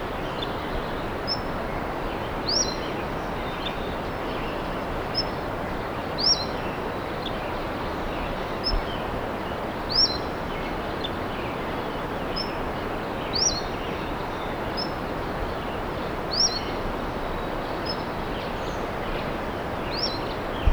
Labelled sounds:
Cordilleran Flycatcher (Empidonax occidentalis)
- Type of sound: song